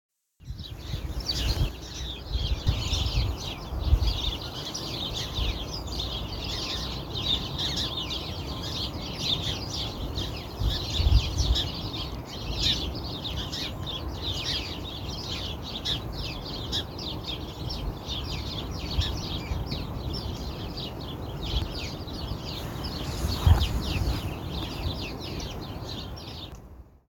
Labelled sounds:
House Sparrow (Passer domesticus)
- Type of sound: call
- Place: Ventnor, Isle of Wight, England, United Kingdom
- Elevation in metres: 20
- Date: 2022-11-25 13:00